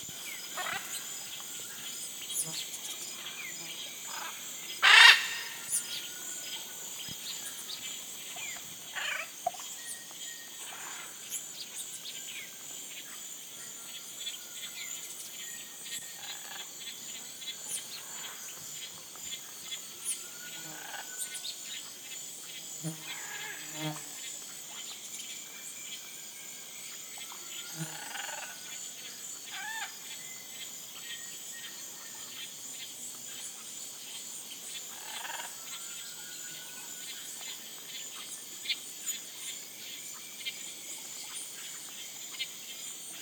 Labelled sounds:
Blue-and-yellow Macaw (Ara ararauna)
- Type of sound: song
- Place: Cana, Darien Province, Panama
- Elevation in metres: 850
- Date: 2019-05-02 17:58
- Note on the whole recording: This is a pair of macaws--one close by and the other far away